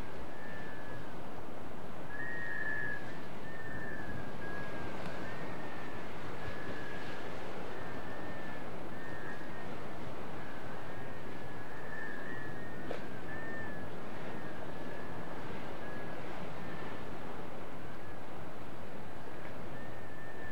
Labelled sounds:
Black Scoter (Melanitta americana)
- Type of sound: song